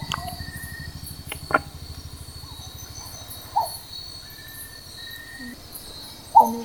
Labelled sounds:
Luzon Hawk-Owl (Ninox philippensis)
- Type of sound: call
- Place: Road Near Silago Leyte, Philippines
- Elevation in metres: 50
- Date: 2018-05-30 19:00